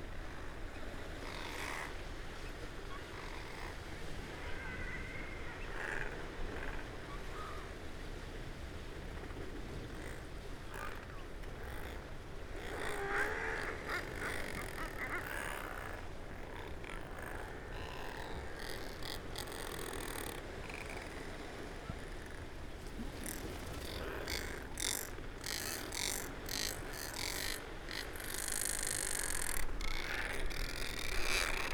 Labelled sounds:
Razorbill (Alca torda)
- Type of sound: call